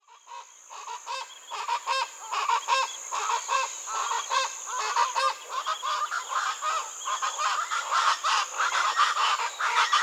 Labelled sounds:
Chestnut-winged Chachalaca (Ortalis garrula)
- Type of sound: song
- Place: Piojo, Atlántico, Colombia
- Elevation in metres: 440
- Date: 2018-11-25 08:00
- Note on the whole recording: same inds. as XC443833